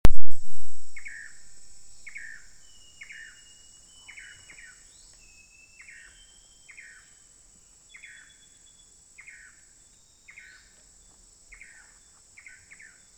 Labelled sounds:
Blue-backed Manakin (Chiroxiphia pareola)
- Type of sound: call
- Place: Tupana lodge, Amazonas, Brazil
- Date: 2009-04-13